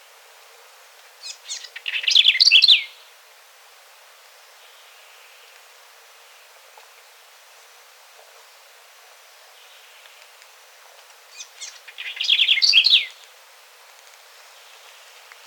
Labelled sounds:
House Wren (Troglodytes aedon)
- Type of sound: song
- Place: Lençóis, Bahia, Brazil
- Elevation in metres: 600
- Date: 2004-09-20 00:00